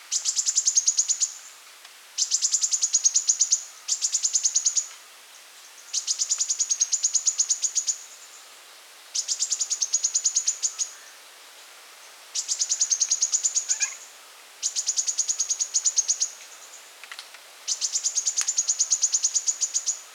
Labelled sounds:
Mrs. Gould's Sunbird (Aethopyga gouldiae)
- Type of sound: call